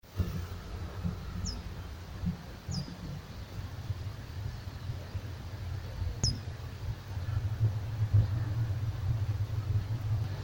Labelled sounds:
Blue-tufted Starthroat (Heliomaster furcifer)
- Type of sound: song
- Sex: male
- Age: adult
- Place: Colón, Departamento Colón, Entre Ríos, Argentina
- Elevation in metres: 10
- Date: 2019-09-30 10:00